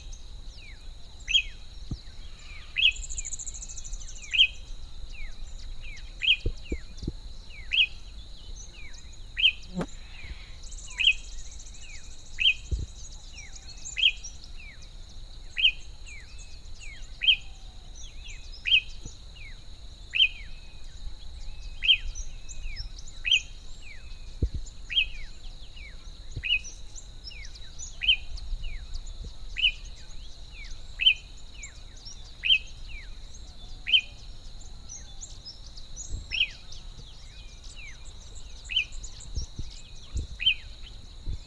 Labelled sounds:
Miombo Wren-Warbler (Calamonastes undosus)
- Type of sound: song